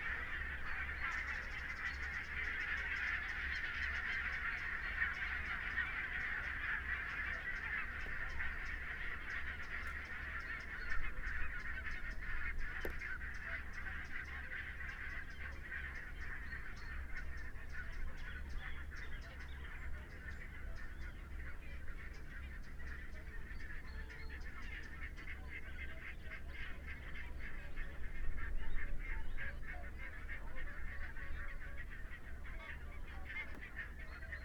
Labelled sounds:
Barnacle Goose (Branta leucopsis)